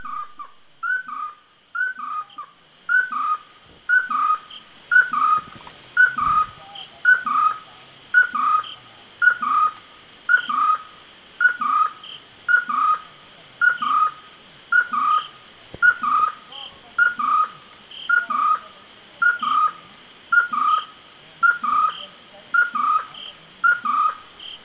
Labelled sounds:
Chestnut-headed Crake (Rufirallus castaneiceps)
- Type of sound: song
- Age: adult
- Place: Tierra Blanca, Loreto, Peru
- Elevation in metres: 170
- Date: 2013-06-15 17:30